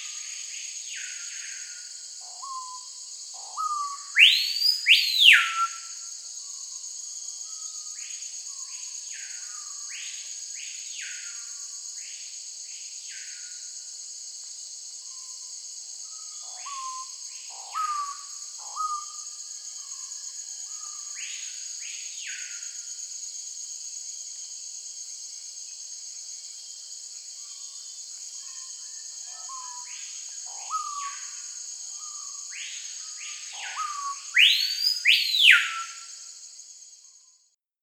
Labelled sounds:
Screaming Piha (Lipaugus vociferans)
- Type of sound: song